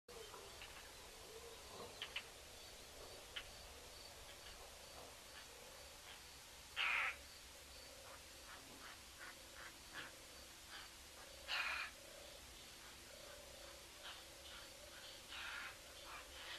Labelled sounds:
European Roller (Coracias garrulus)
- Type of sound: call, flight call
- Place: la lantejuela, sevilla, andalucía, Spain
- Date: 2016-05-20